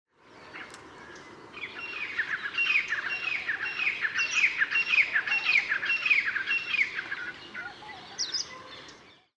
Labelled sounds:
Grey Francolin (Ortygornis pondicerianus)
- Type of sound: song
- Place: Keoladeo National Park, Bharatpur, Rajasthan, India
- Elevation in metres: 170
- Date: 2019-02-19 08:15